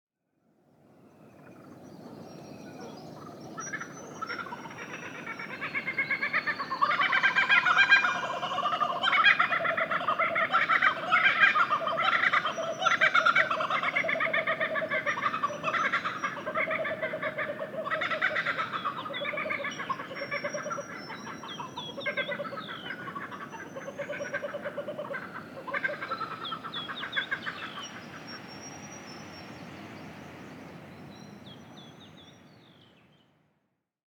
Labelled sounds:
Laughing Kookaburra (Dacelo novaeguineae)
- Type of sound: song
- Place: Ansons Bay, Break O'Day Council, Tasmania, Australia
- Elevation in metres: 150
- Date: 2020-11-22 07:30